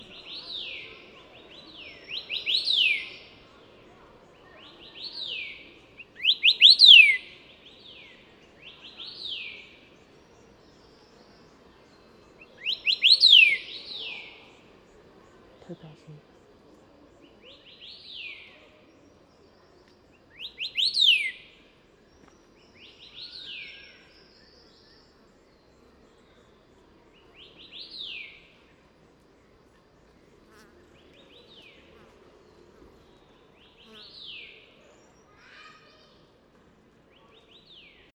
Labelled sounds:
White-eared Sibia (Heterophasia auricularis)
- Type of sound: song
- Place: Xitou, Taiwan
- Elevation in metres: 1200
- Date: 2020-07-19 09:30